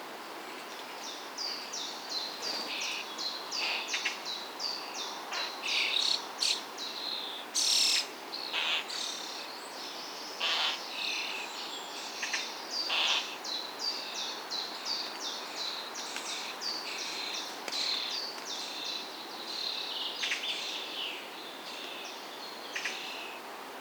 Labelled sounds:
Common Starling (Sturnus vulgaris)
- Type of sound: alarm call, begging call
- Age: adult, nestling
- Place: Gemeinde Schlins (near Schlins), Feldkirch, Vorarlberg, Austria
- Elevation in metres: 550
- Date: 2021-06-25 09:00